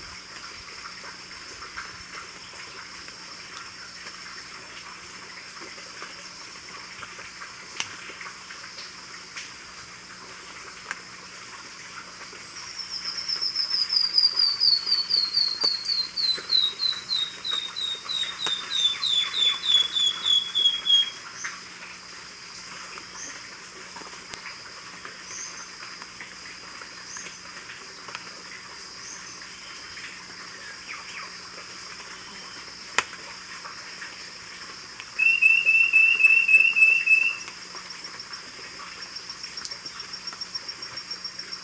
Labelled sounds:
Wing-banded Wren (Microcerculus bambla)
- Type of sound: song